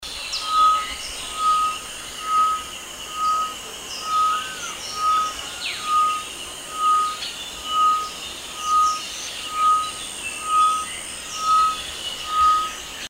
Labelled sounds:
Tropical Boubou (Laniarius major)
- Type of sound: song
- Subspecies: major
- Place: Mankon Sacred Forest, Mankon, Cameroon
- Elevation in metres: 1300
- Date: 2012-04-03
- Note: Don't know if there was just one pair here but they sang a variety of songs